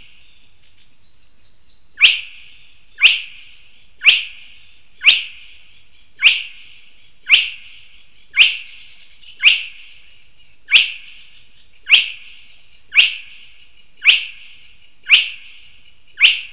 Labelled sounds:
Spotted Crake (Porzana porzana)
- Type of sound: song